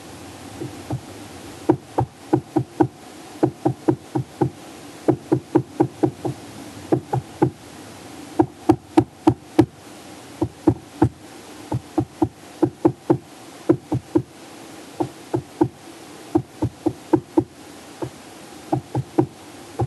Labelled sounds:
Black Woodpecker (Dryocopus martius)
- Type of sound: drumming